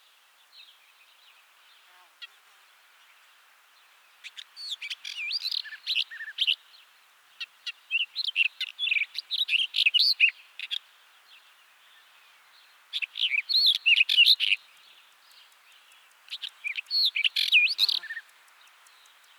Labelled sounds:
Black Wheatear (Oenanthe leucura)
- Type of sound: song